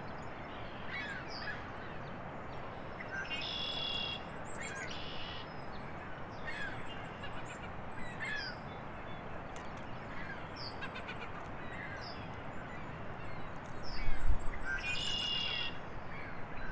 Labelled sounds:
Golden-crowned Kinglet (Regulus satrapa)